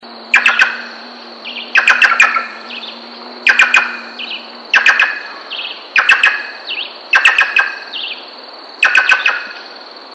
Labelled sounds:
Plush-crested Jay (Cyanocorax chrysops)
- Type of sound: call
- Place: Tariquia, Los Pinos, Tarija, Bolivia
- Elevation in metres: 1700
- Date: 2005-01-18 8:53